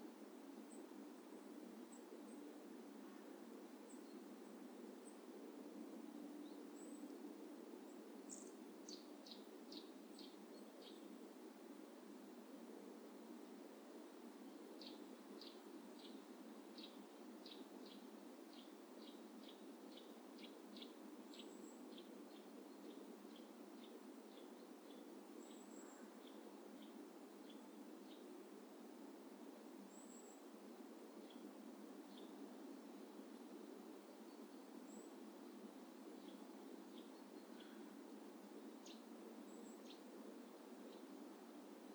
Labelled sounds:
Goldcrest (Regulus regulus)
- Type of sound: call